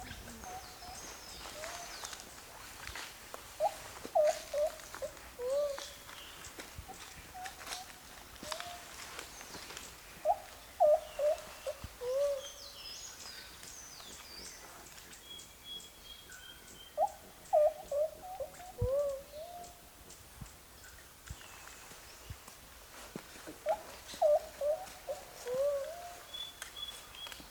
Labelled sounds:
Plumbeous Pigeon (Patagioenas plumbea)
- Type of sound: song